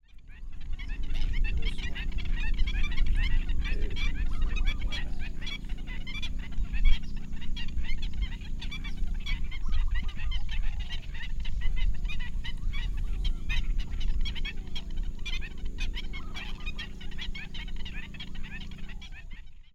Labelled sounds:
Black-winged Stilt (Himantopus himantopus)
- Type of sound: call, duet
- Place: Phra Non, Mueang Nakhon Sawan District, Nakhon Sawan, Thailand
- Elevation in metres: 30
- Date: 2023-11-05 08:30